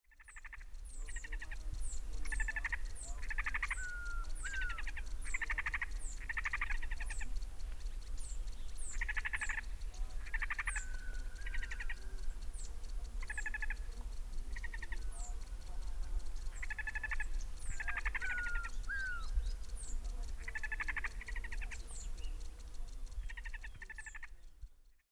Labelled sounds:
Henna-hooded Foliage-gleaner (Clibanornis erythrocephalus)
- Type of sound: song
- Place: 5km west of Abra Porculla, Lambayeque, Peru
- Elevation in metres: 1700
- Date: 2008-10-16 10:00